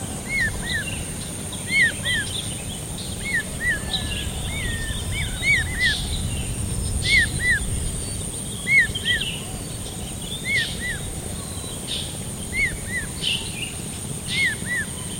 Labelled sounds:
Stork-billed Kingfisher (Pelargopsis capensis)
- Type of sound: call, flight call
- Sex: female, male
- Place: Kecamatan Selat, Kabupaten Kapuas, Kalimantan Tengah, Indonesia
- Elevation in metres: 0
- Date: 2015-04-12 05:30
- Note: Couple calling, one of the birds in flight. Same birds here XC236336